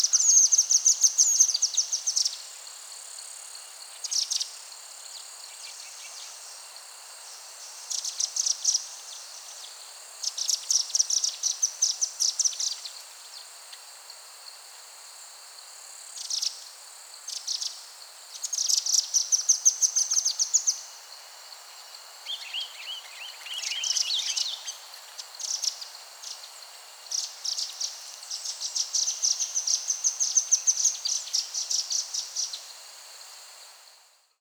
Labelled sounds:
Burmese Nuthatch (Sitta neglecta)
- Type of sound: song, subsong
- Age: adult
- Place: Kirirom National Park (near Traeng Trayueng), Phnom Sruoch, Kampong Speu Province, Cambodia
- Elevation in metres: 650
- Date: 2023-09-17 08:00